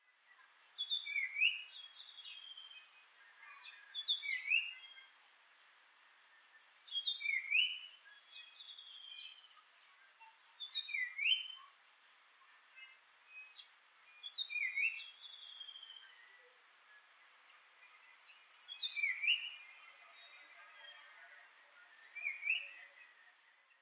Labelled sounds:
Rufous-tailed Palm Thrush (Cichladusa ruficauda)
- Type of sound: song
- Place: Gombe, Kinshasa, Congo (Democratic Republic)
- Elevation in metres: 280
- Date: 2016-02-07 12:00